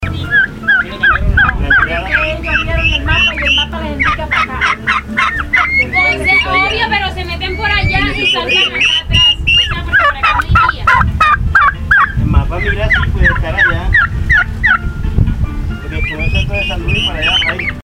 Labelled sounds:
Wild Turkey (Meleagris gallopavo)
- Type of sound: song
- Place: Coloso, Sucre, Montes de Maria, Colombia
- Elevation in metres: 300
- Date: 2011-08-08 08:00